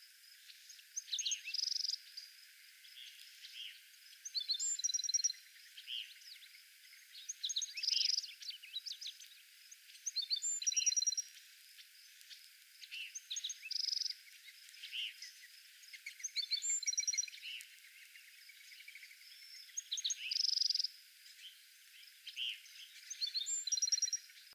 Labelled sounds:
Black-throated Sparrow (Amphispiza bilineata)
- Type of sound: song